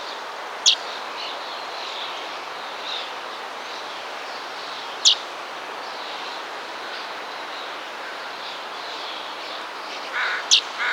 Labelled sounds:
Common Yellowthroat (Geothlypis trichas)
- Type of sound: call